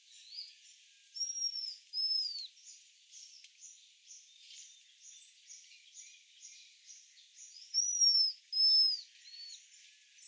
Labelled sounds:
Palawan Bulbul (Alophoixus frater)
- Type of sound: song
- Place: Forest near Sabang, Puerto Princesa, Palawan, MIMAROPA, Philippines
- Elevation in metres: 90
- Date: 2016-05-11 09:30
- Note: Display from Palawan Bulbul, The male would sit on branch above female, extend wings, and dip head as it sang the high pitched song